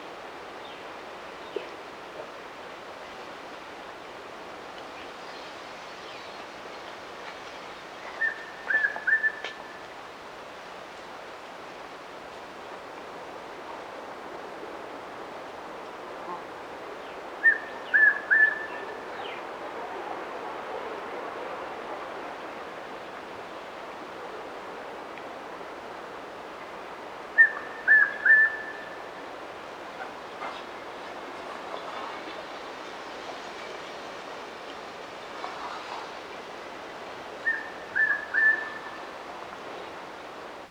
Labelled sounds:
Tawny Antpitta (Grallaria quitensis)
- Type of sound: song